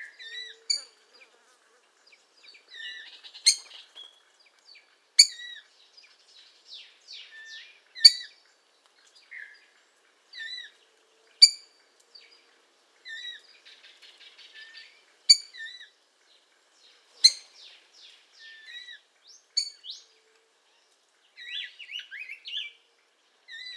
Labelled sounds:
Yellow Grosbeak (Pheucticus chrysopeplus)